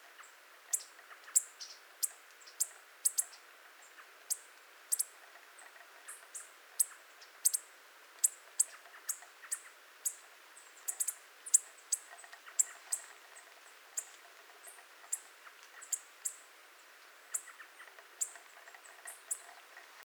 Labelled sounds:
Pardusco (Nephelornis oneilli)
- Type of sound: call